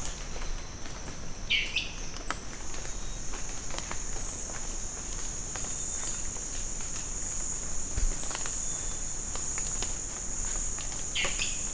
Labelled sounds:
Dwarf Tyrant-Manakin (Tyranneutes stolzmanni)
- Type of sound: song